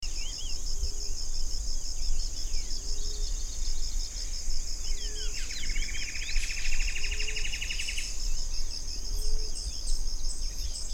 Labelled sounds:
Common Paradise Kingfisher (Tanysiptera galatea)
- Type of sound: song
- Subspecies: browningi
- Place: Foli, Halmahera, Indonesia
- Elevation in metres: 130
- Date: 2009-09-01